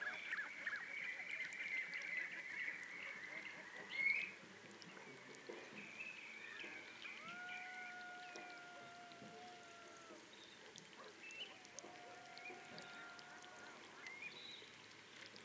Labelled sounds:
Common Ringed Plover (Charadrius hiaticula)